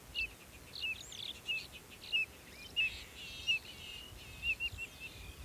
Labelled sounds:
Spotted Nothura (Nothura maculosa)
- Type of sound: song
- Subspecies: major
- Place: Madre de Deus de Minas, State of Minas Gerais, Brazil
- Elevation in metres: 950
- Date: 2021-11-17 11:15